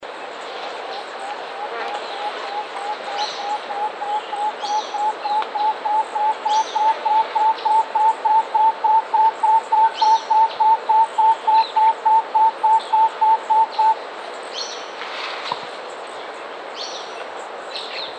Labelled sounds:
Spotted Bamboowren (Psilorhamphus guttatus)
- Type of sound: song
- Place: Ubatuba, SP. Fazenda Angelim, Brazil
- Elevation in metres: 30
- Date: 2005-08-10 11:30